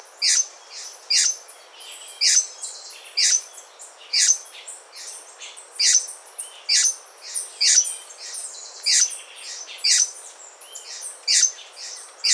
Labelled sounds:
White-whiskered Hermit (Phaethornis yaruqui)
- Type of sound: song
- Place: Amagusa Reserve Pichincha, Ecuador
- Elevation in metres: 1300
- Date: 2017-09-24 09:00